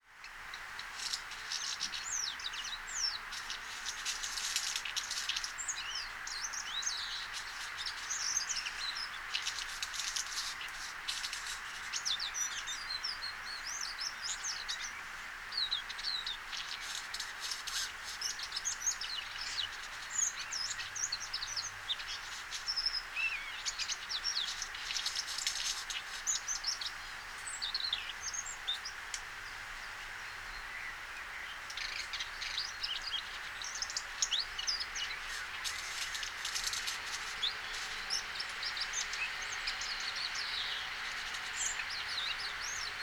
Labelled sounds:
Black Redstart (Phoenicurus ochruros)
- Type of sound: subsong
- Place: Gemeinde Enns (near Enns), Linz-Land, Oberösterreich, Austria
- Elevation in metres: 260
- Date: 2023-09-26 14:00
- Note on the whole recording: recording distance ca. 10m, bird only seen briefly, but is present and subsinging for at least a week now (similar as in previous years) imitations include calls of Eurasian Siskin Carduelis spinus, Meadow Pipit Anthus pratensis, Eurasian Skylark Alauda arvensis, European Robin Erithacus rubecula, Common Chiffchaff Phylloscopus collybita, Eurasian Blue Tit Cyanistes caeruleus, Great Spotted Woodpecker Dendrocopos major, therefore likely an adult male